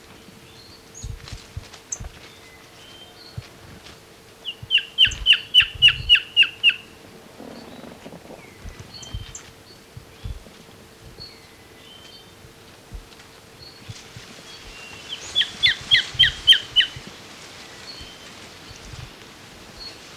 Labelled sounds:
Rufous-breasted Antpitta (Grallaricula leymebambae)
- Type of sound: song